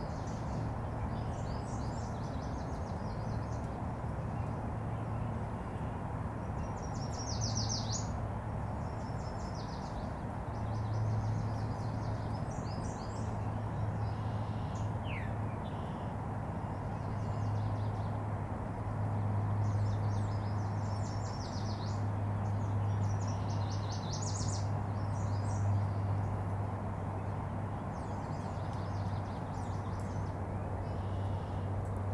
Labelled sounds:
Veery (Catharus fuscescens)
- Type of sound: song